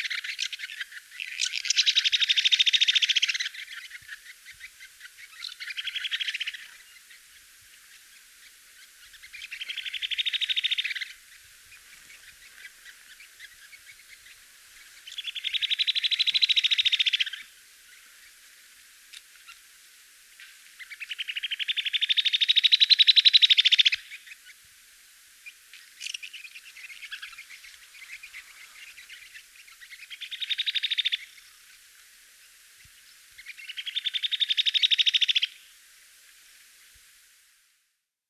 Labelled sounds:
Canyon Canastero (Asthenes pudibunda)